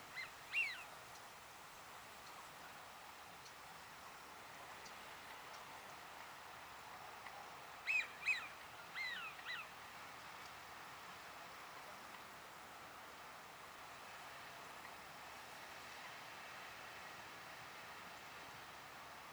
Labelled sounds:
Eurasian Wigeon (Mareca penelope)
- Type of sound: call